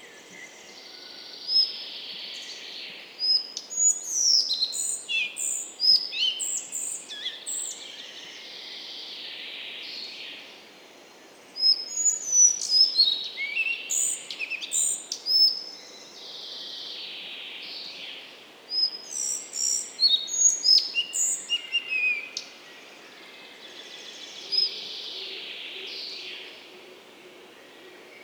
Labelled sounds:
Collared Flycatcher (Ficedula albicollis)
- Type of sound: song